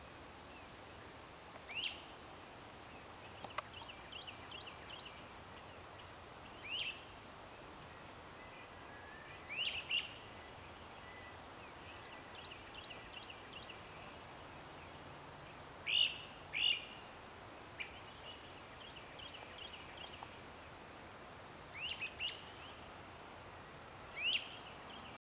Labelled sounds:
Great Crested Flycatcher (Myiarchus crinitus)
- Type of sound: call
- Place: Hephzibah, Richmond, Georgia, United States
- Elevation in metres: 120
- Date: 2012-04-27 08:00